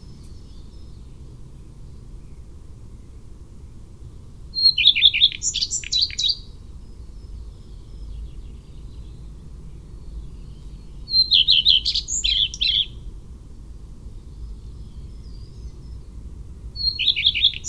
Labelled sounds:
Common Redstart (Phoenicurus phoenicurus)